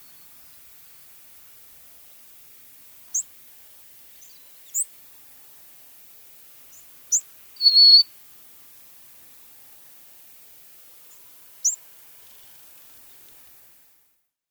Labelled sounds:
White-crowned Sparrow (Zonotrichia leucophrys)